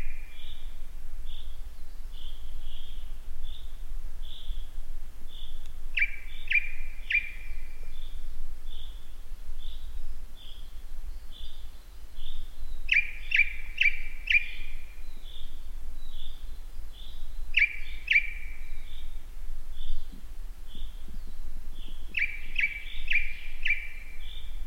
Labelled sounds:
Ring Ouzel (Turdus torquatus)
- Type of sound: song